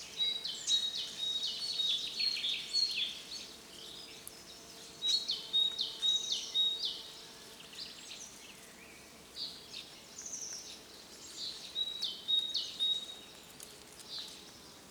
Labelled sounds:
Great Tit (Parus major)
- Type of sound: song